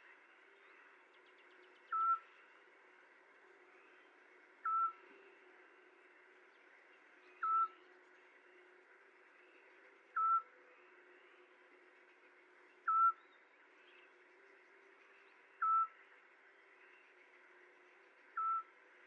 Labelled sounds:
Eurasian Scops Owl (Otus scops)
- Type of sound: song